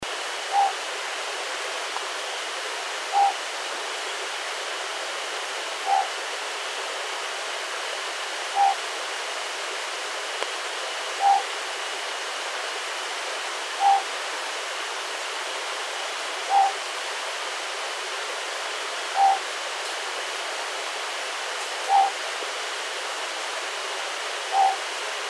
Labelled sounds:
Long-whiskered Owlet (Xenoglaux loweryi)
- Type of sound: song
- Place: Fundo Alto Nieva, San Martin dept, Peru
- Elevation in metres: 1900
- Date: 2014-08-06 07:00
- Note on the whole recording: Song in response to playback from a bird perched about 2m up in understory of 5m tall stunted cloudforest with high Chusquea bamboo component. The bird started singing naturally about 6:30pm, then flew in to us on its own. I prompted this song bout with a single note of playback